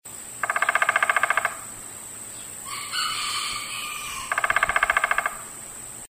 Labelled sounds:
Downy Woodpecker (Dryobates pubescens)
- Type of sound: drumming
- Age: adult
- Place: Ramer, Montgomery County, Alabama, United States
- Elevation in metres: 140
- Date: 2018-10-17 12:09
- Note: Normalized. Observed on low branch of a tree. Bird can be heard drumming with the sound of chickens in the background